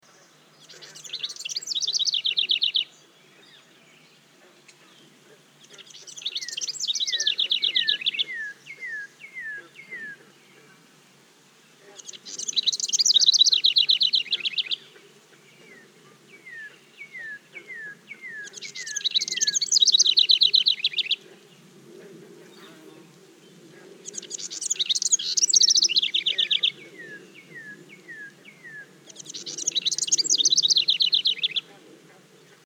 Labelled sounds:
House Wren (Troglodytes aedon)
- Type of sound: song
- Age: adult
- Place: HBHS Hollis, Hillsborough County, New Hampshire, United States
- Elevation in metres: 130
- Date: 2019-07-14 10:00